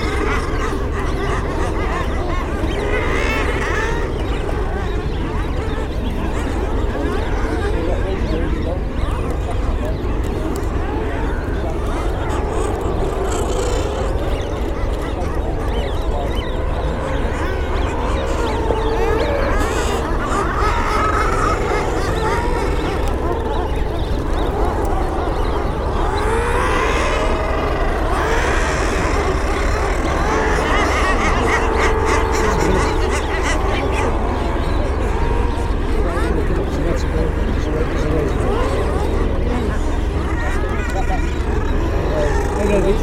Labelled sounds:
Common Murre (Uria aalge)
- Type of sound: call